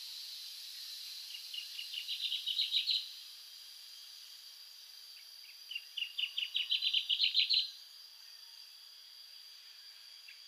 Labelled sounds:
Two-banded Warbler (Myiothlypis bivittata)
- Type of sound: song